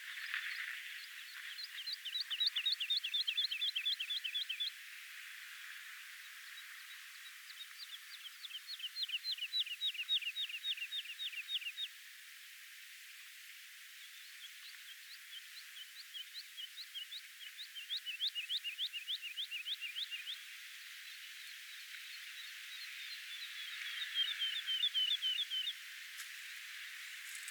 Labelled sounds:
Woodlark (Lullula arborea)
- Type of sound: song
- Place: Üçpınar Köyü, Lapseki, Çanakkale, Turkey
- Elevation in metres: 550
- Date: 2018-03-30 12:30